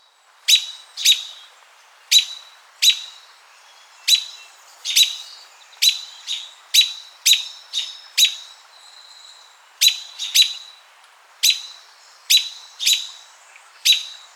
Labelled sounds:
American Robin (Turdus migratorius)
- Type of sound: alarm call
- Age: adult
- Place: Thornton Creek Ravine, Seattle, King County, Washington, United States
- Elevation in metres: 60
- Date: 2020-04-19 7:19
- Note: Birds reacting to the presence of a pair of Barred Owls